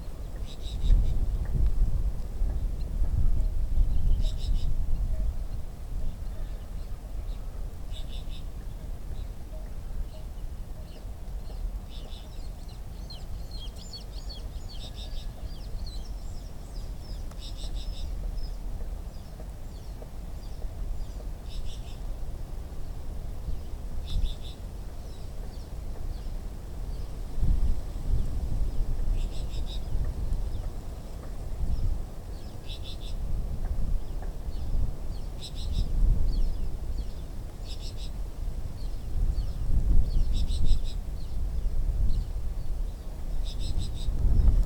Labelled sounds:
Yellow-billed Shrike (Corvinella corvina)
- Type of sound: alarm call
- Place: Sakumono, Tema Metropolitan, Greater Accra Region, Ghana
- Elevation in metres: 0
- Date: 2022-03-25 17:00